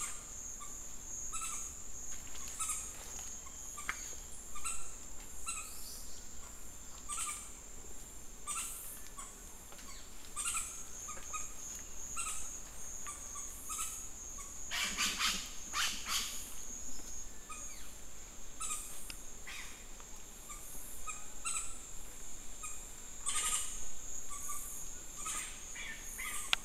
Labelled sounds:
Crimson-crested Woodpecker (Campephilus melanoleucos)
- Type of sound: song